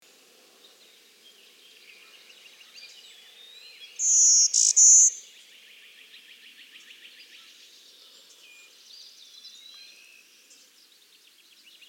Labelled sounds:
Blue-winged Warbler (Vermivora cyanoptera)
- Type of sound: aberrant, song
- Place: Murphy-Hanrehan Park Reserve, Dakota, Minnesota, United States
- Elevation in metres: 300
- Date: 2013-06-08 08:29
- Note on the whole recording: Rather atypical song from a bird perched high on a dead tree in scrubby grassland / woodland transition. Around 2:10, the bird was chased from its perch by another bird (or perhaps chased another bird away from its territory -- I didn't see the event well) during which there is some loud chipping from (presumably) a cardinal. The bird eventually returns to its perch and resumes singing, with a prominent cardinal song in the background. Same bird as XC137741